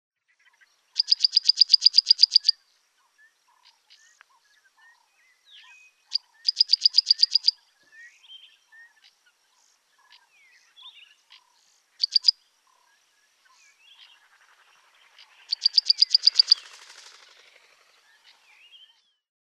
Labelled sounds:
Karoo Prinia (Prinia maculosa)
- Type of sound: song
- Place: South of Swellendam, Western Cape, South Africa
- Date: 2017-09-28 16:00